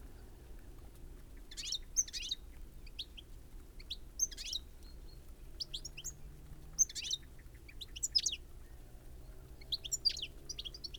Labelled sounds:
European Goldfinch (Carduelis carduelis)
- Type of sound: song